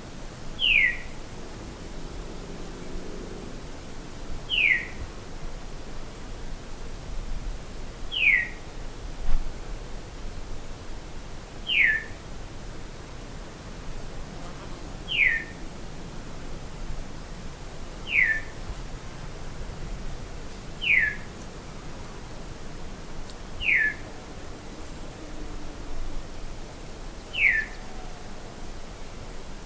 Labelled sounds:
Veery (Catharus fuscescens)
- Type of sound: call